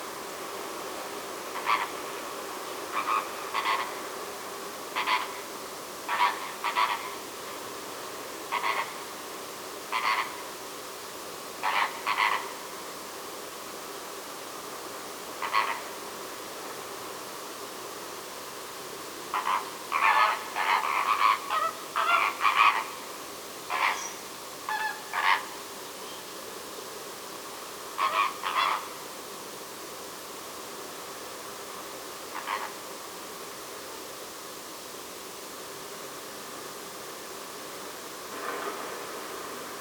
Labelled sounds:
Greater Flamingo (Phoenicopterus roseus)
- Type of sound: nocturnal flight call
- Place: Premià de Mar, Spain
- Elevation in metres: 0
- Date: 2021-12-26 06:00